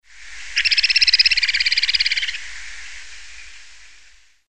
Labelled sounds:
Striped Woodpecker (Veniliornis lignarius)
- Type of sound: call
- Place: PN Lago Puelo-Rio Turbio, Chubut, Argentina